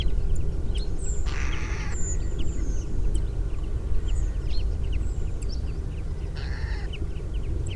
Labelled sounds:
Eurasian Jay (Garrulus glandarius)
- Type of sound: flight call
- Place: Carolles, Manche, Normandie, France
- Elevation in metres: 60
- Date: 2021-10-13 11:00